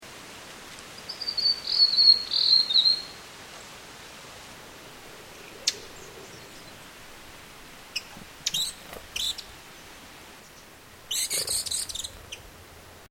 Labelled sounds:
Scarlet Robin (Petroica boodang)
- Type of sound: song
- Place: Capertee Valley, NSW, Australia
- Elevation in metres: 377
- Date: 2001-03-15 8:45
- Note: song phrase, tick call and squeaks (pauses shortened)